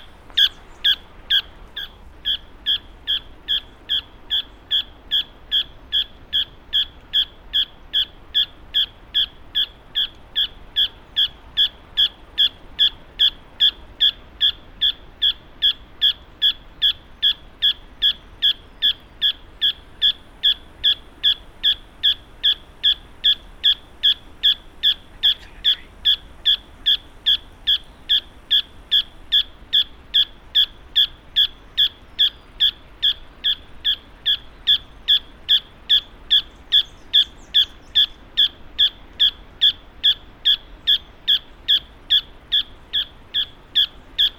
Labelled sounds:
Vilcabamba Tapaculo (Scytalopus urubambae)
- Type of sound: song